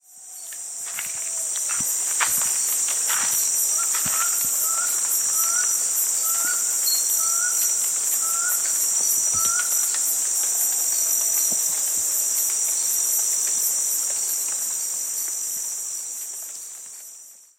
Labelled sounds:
Slaty-backed Forest Falcon (Micrastur mirandollei)
- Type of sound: song
- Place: Roura, Beauséjour, French Guiana
- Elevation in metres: 110
- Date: 2019-11-06 05:30